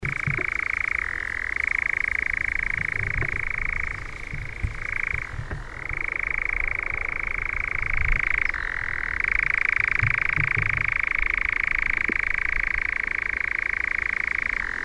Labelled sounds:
European Nightjar (Caprimulgus europaeus)
- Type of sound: call, flight call, nocturnal flight call, song
- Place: IBA 25 Unteres Kamp- und Kremstal, Austria
- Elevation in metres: 550
- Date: 2020-06-06 21:40